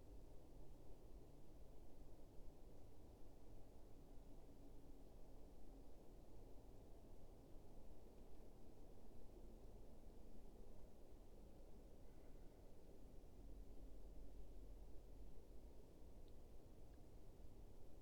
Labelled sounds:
Great Grey Owl (Strix nebulosa)
- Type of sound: song